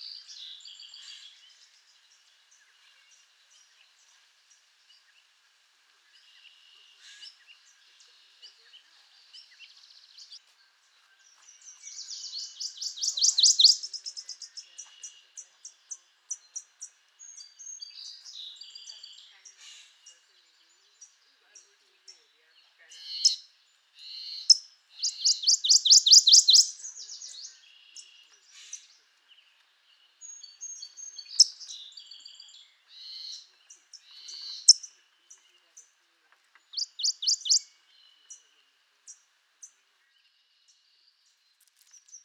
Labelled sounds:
Prothonotary Warbler (Protonotaria citrea)